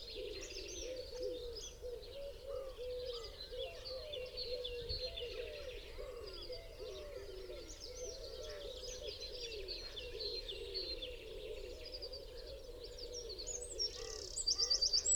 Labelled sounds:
Eurasian Wren (Troglodytes troglodytes)
- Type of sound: song